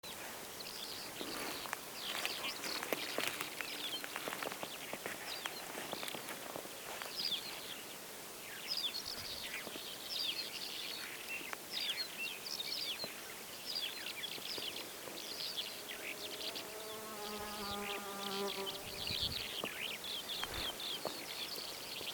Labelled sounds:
Tawny Pipit (Anthus campestris)
- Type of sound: song
- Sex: male
- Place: Zhanakorgan District, Kyzylorda Province, Kazakhstan
- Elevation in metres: 360
- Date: 2014-05-03 07:30